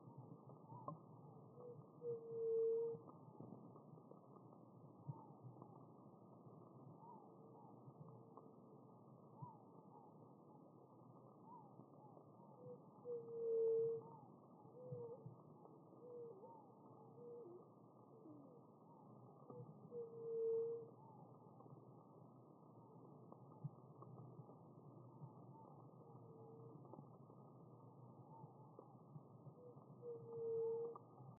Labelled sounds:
White-tipped Dove (Leptotila verreauxi)
- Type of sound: song